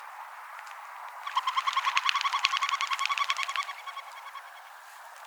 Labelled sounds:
Surf Scoter (Melanitta perspicillata)
- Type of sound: wing noise
- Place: Blaine, Whatcom County, Washington, United States
- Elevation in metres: 0
- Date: 2019-01-16 13:30